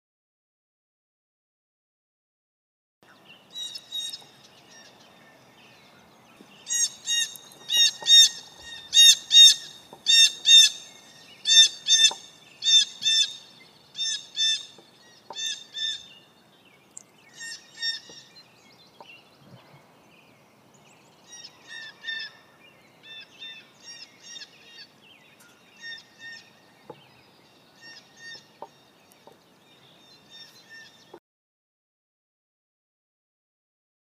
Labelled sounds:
Blue Jay (Cyanocitta cristata)
- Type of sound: call
- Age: adult
- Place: Busti (near Jamestown), Chautauqua County, New York, United States
- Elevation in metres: 460
- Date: 2020-05-17 07:00
- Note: Normalized to -3db. High Pass filter at 250hz & Noise Reduction